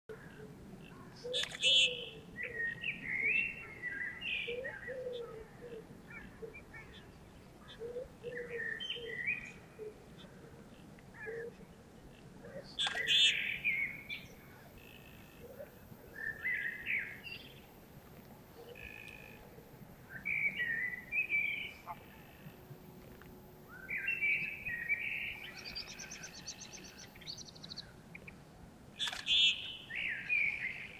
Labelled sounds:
Common Goldeneye (Bucephala clangula)
- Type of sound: call
- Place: Dahme-Spreewald (near Königs Wusterhausen), Brandenburg, Germany
- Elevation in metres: 30
- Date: 2018-02-10 07:05